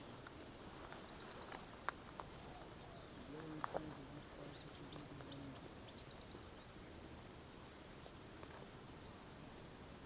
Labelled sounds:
Scrub Euphonia (Euphonia affinis)
- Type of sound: call, song
- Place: San Antonio de Oriente, Departamento de Francisco Morazán, Honduras
- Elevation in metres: 750
- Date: 2016-12-29 09:40